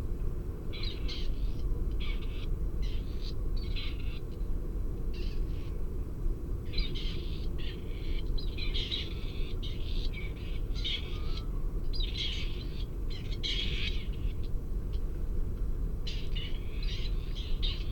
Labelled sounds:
Grey Partridge (Perdix perdix)
- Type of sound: call